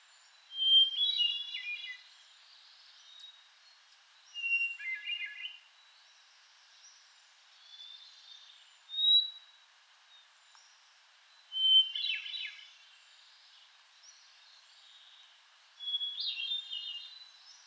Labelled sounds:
Hermit Thrush (Catharus guttatus)
- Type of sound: song